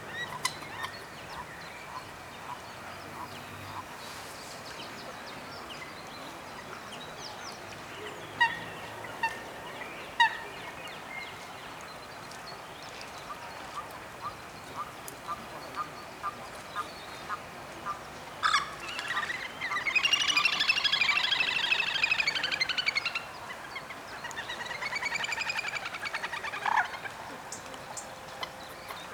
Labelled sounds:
Common Moorhen (Gallinula chloropus)
- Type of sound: alarm call